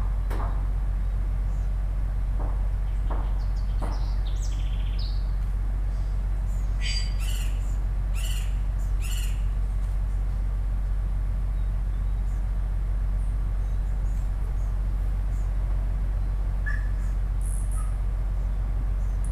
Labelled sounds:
Three-wattled Bellbird (Procnias tricarunculatus)
- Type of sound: song